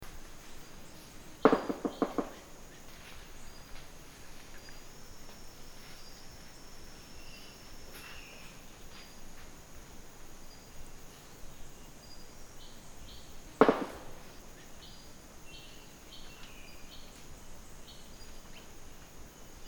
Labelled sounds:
Crimson-bellied Woodpecker (Campephilus haematogaster)
- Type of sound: drumming
- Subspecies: splendens
- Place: Rio Silanche, Pedro Vicente Maldonado, Pichincha, Ecuador
- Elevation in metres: 450
- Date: 2010-11-19 13:00
- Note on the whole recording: male drumming; note the (atypical?) drums consisting of three to as many as eight taps